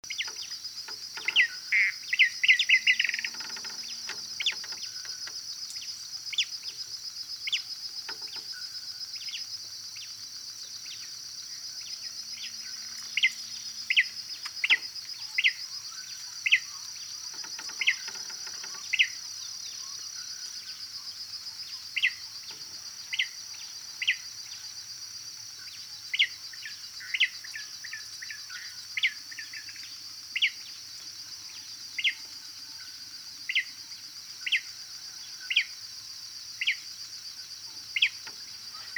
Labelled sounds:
Many-colored Rush Tyrant (Tachuris rubrigastra)
- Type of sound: call, song
- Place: Baía de Guaratuba, SC, Brazil
- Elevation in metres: 0
- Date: 2002-08-28 07:42
- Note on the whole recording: reed bed (pirizal) - natural and after playback